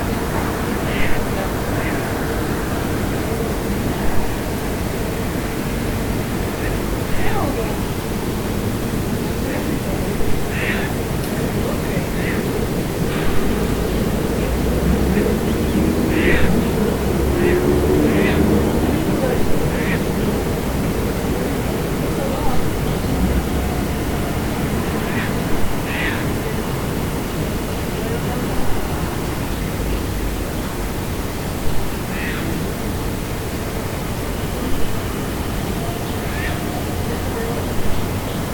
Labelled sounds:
Caspian Tern (Hydroprogne caspia)